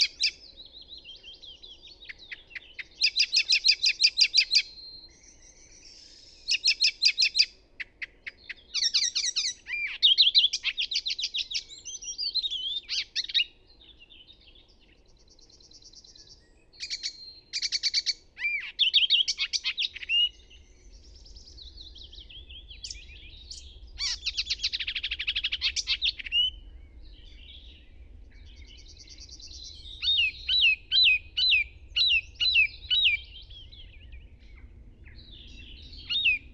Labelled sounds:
Icterine Warbler (Hippolais icterina)